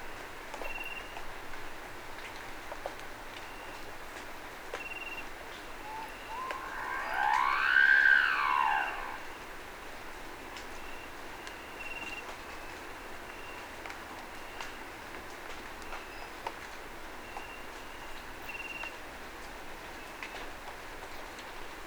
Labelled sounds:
Wattled Guan (Aburria aburri)
- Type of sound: song